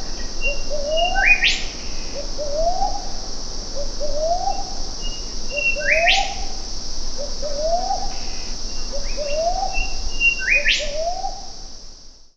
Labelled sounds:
Brown Cuckoo-Dove (Macropygia phasianella)
- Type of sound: song